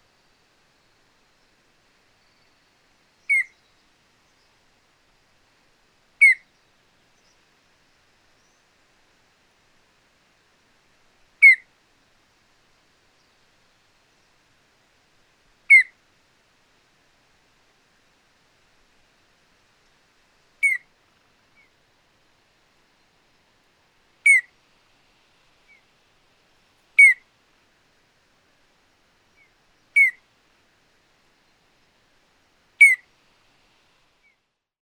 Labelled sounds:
Ayacucho Antpitta (Grallaria ayacuchensis)
- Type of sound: song